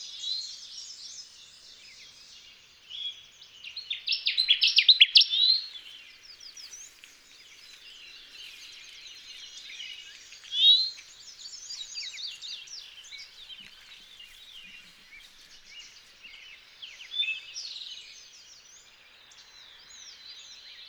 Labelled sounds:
Connecticut Warbler (Oporornis agilis)